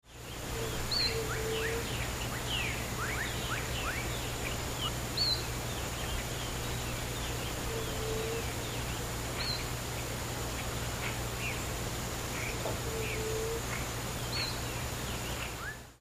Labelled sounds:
Tropical Pewee (Contopus cinereus)
- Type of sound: call
- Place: Lamanai Outpost Lodge, Belize
- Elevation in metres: 20
- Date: 2011-03-31